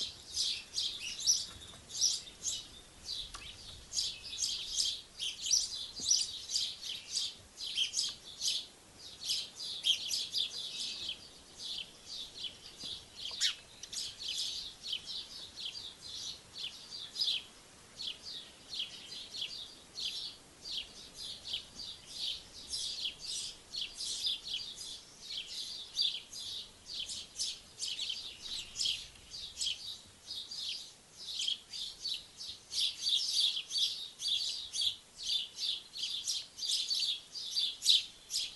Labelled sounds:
House Sparrow (Passer domesticus)